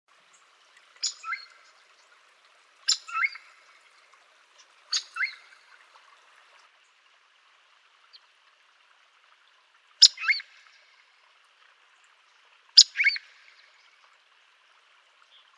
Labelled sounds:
Groove-billed Ani (Crotophaga sulcirostris)
- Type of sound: call
- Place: Las Cabras, Álamos, Sonora, Mexico
- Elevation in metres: 300
- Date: 2014-12-18 09:27